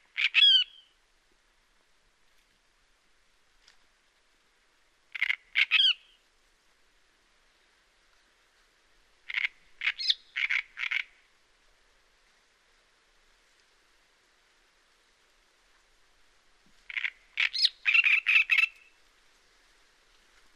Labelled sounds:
Great Reed Warbler (Acrocephalus arundinaceus)
- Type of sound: song